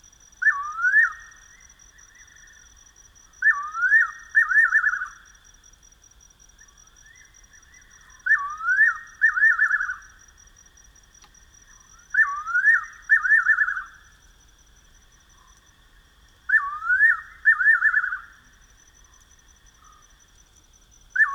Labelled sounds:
Fiery-necked Nightjar (Caprimulgus pectoralis)
- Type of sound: song